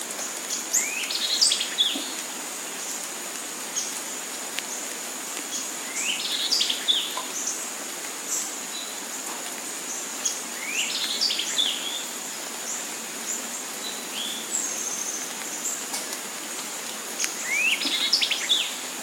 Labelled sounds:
White-eyed Vireo (Vireo griseus)
- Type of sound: song
- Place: Knoxville, Knox County, Tennessee, United States
- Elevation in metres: 240
- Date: 2015-07-23 13:00